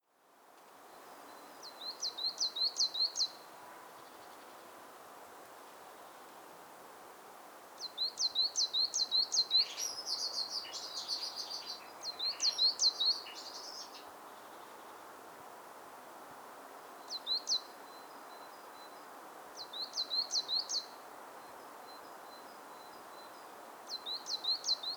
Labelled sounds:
Coal Tit (Periparus ater)
- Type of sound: song
- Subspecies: ater
- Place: Mercantour National Park (near Breil-sur-Roya), Alpes-Maritimes, Provence-Alpes-Côte d'Azur, France
- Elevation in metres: 650
- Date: 2015-04-06 15:00